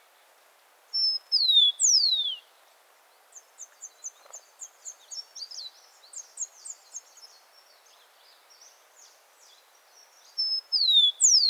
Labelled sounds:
Rufous-collared Sparrow (Zonotrichia capensis)
- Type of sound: song
- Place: Área La Ceja/Toche, Hacienda Las Cruces, Colombia
- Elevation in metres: 2600
- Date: 2020-08-07 09:30